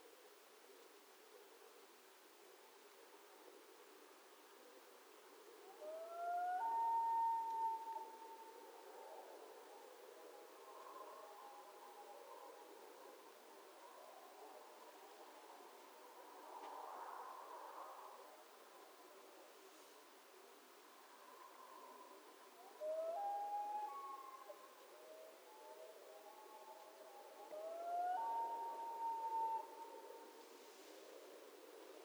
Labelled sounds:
Common Loon (Gavia immer)